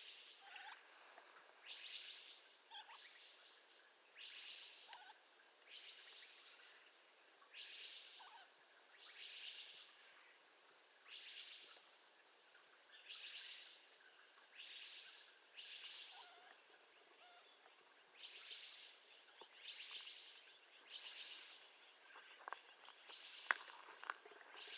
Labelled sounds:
Curve-billed Thrasher (Toxostoma curvirostre)